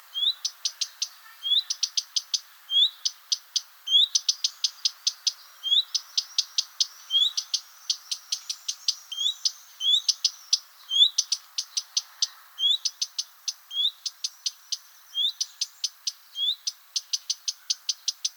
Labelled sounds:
Common Redstart (Phoenicurus phoenicurus)
- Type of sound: alarm call, call
- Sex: male
- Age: adult
- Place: Fay-en-Montagne, Jura, Bourgogne-Franche-Comté, France
- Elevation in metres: 550
- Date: 2020-07-23 10:30